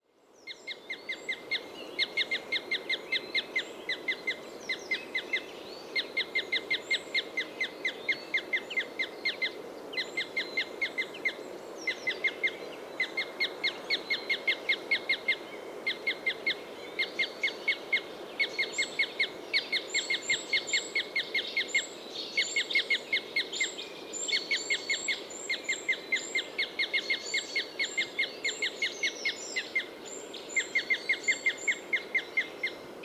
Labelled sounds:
Red Crossbill (Loxia curvirostra)
- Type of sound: call
- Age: juvenile
- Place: Tyresta National Park, Sweden
- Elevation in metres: 70
- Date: 2022-04-15 07:00
- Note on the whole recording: Contact calls? Family party of several birds, one adult male present